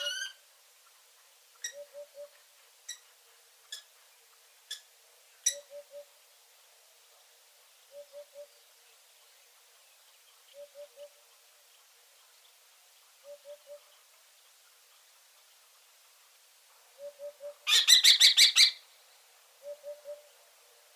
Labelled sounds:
Common Kestrel (Falco tinnunculus)